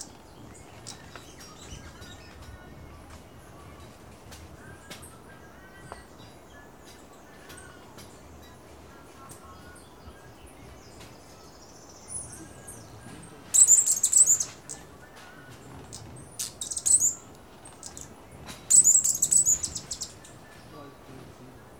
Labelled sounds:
Andean Emerald (Uranomitra franciae)
- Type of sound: song